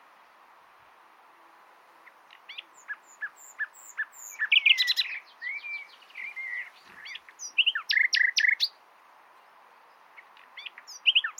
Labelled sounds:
Common Nightingale (Luscinia megarhynchos)
- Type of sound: song